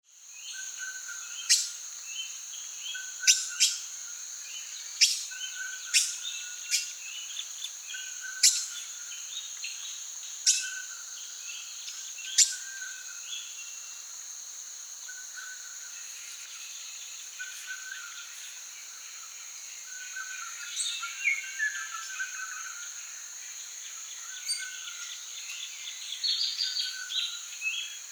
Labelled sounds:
Crested Malimbe (Malimbus malimbicus)
- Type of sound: call
- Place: Kirimia, Semuliki National Park, Bundibugyo, Western Region, Uganda
- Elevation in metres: 700
- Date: 2015-03-09 08:48
- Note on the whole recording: Same individual as in XC286647. Habitat: primary evergreen forest